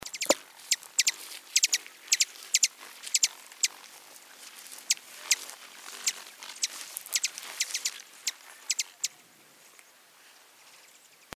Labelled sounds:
Purple-collared Woodstar (Myrtis fanny)
- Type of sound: call
- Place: Lomas de Lachay, Lima, Peru
- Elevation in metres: 150
- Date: 2013-12-12 08:30
- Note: Foraging calls from a female-plumaged bird in a blooming mass of Nicotinia near the entrance hut. Hundreds of hummingbirds of three species present here